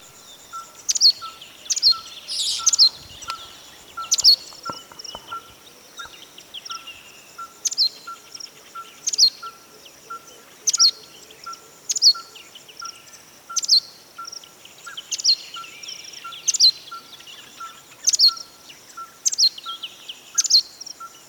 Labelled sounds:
Scarlet-chested Sunbird (Chalcomitra senegalensis)
- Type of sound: song
- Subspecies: senegalensis
- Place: Stone Lodge, Shai Hills area, Greater Accra, Ghana
- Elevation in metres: 60
- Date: 2014-02-28 07:15
- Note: Recorded with an Olympus LS-11 and Sennheiser ME67. Perched on power line, badly back lit, but looked black with intense red breast, dark iridescent green malar and forecrown